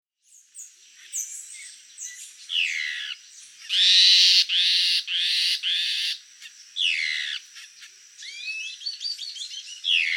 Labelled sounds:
Bicolored Antbird (Gymnopithys bicolor)
- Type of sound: call, song
- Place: Esquinas lodge, Piedras Blancas NP, Puntarenas, Costa Rica
- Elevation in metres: 100
- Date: 2010-03-22 10:00